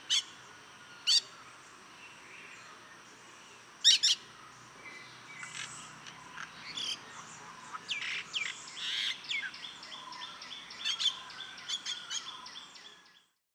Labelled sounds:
Common Myna (Acridotheres tristis)
- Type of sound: call